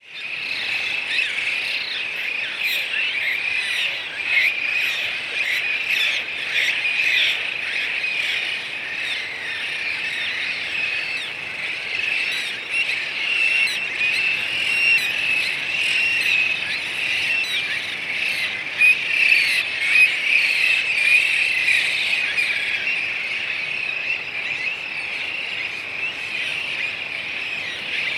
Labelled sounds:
Cassin's Auklet (Ptychoramphus aleuticus)
- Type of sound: song
- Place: Southeast Farallon Island, San Francisco County, California, United States
- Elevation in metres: 30
- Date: 2023-11-03 23:00